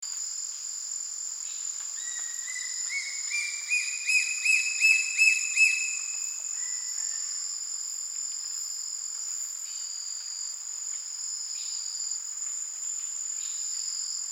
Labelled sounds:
Moluccan Goshawk (Accipiter henicogrammus)
- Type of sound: song
- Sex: female
- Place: north of Weda Resort, Central Halmahera, North Maluku (approx location), Indonesia
- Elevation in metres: 120
- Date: 2017-08-15 08:26
- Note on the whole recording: Not far from a nest